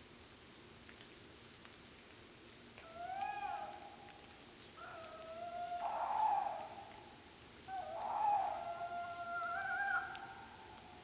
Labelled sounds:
Tawny Owl (Strix aluco)